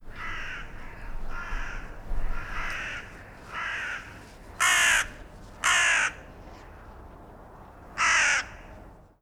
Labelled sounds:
Hooded Crow (Corvus cornix)
- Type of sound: call
- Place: Tartu, Tartu linn, Tartu maakond, Estonia
- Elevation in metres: 70
- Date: 2018-09-09 06:00